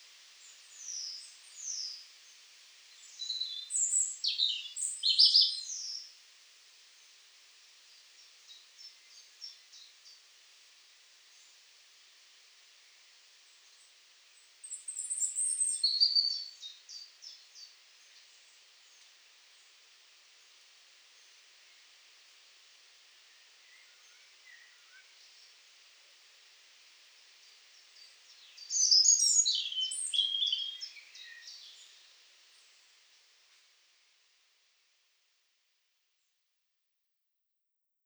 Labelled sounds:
European Robin (Erithacus rubecula)
- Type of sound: song